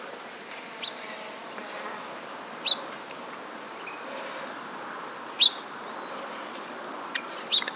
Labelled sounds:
House Finch (Haemorhous mexicanus)
- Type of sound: flight call
- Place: Desert Beeline Highway, Maricopa County, Arizona, United States
- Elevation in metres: 650
- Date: 2015-04-28 07:40